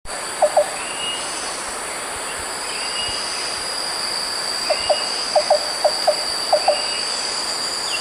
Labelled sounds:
Black-banded Barbet (Psilopogon javensis)
- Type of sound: song
- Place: Carita, Java, Indonesia
- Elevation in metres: 300
- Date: 2009-07-25